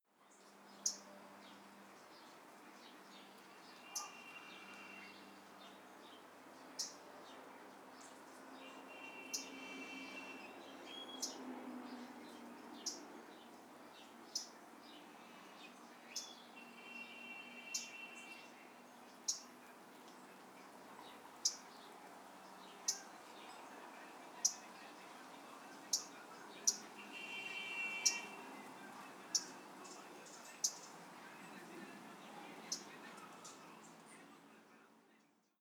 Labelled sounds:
MacGillivray's Warbler (Geothlypis tolmiei)
- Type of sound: call
- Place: Santa María Ahuacatitlán, Cuernavaca, Morelos, Mexico
- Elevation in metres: 2000
- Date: 2016-12-23 16:40